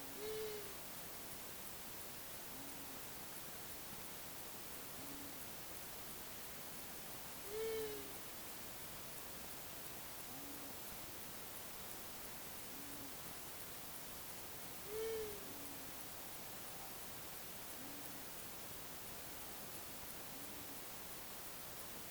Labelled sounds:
Long-eared Owl (Asio otus)